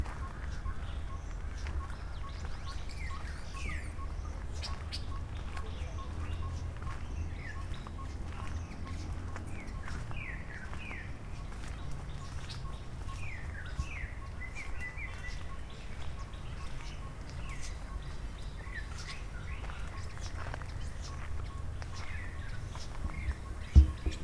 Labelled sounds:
Snowy-crowned Robin-Chat (Cossypha niveicapilla)
- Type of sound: call, song
- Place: Yaounde, Bastos, near to WWF headquarters, Cameroon
- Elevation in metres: 800
- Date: 2019-02-28 07:00